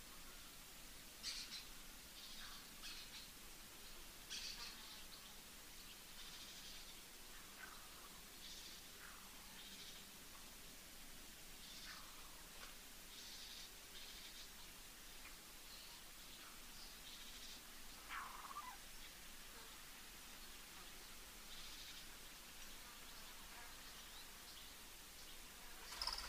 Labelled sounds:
Lesser Kestrel (Falco naumanni)